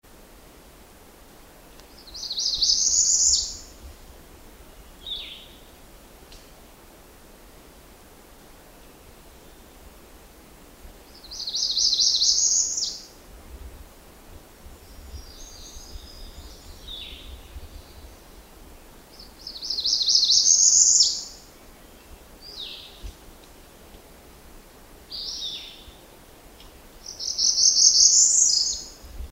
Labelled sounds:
Northern Parula (Setophaga americana)
- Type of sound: song
- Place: Schoolhouse Gap Trail, Great Smoky Mountains National Park, Tennessee, United States
- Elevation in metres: 500
- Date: 2011-06-29